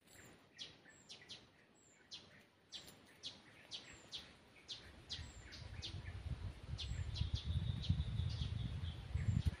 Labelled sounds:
Northern Double-collared Sunbird (Cinnyris reichenowi)
- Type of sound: call
- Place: Gatamaiyu Forest Reserve, Kiambu County, Kenya
- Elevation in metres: 2300
- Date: 2023-01-10 11:22